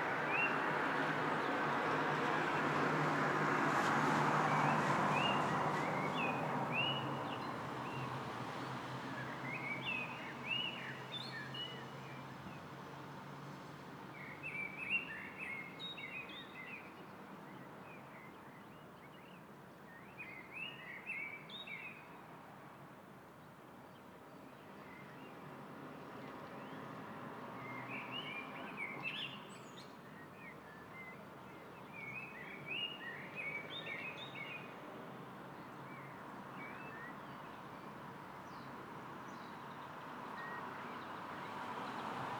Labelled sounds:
Common Blackbird (Turdus merula)
- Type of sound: song